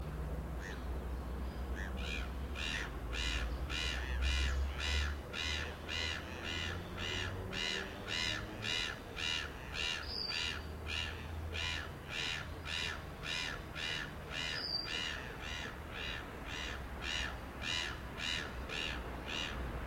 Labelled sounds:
Hartlaub's Gull (Chroicocephalus hartlaubii)
- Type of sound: call
- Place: Walvis Bay, Erongo Region, Namibia
- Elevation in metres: 0
- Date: 2016-10-20 07:00